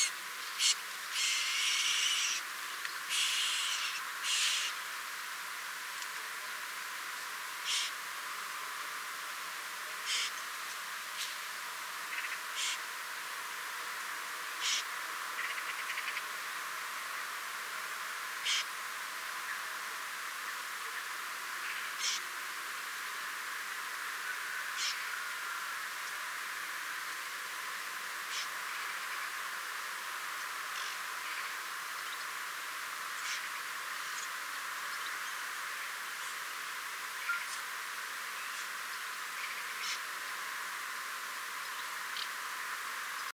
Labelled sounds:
Sedge Warbler (Acrocephalus schoenobaenus)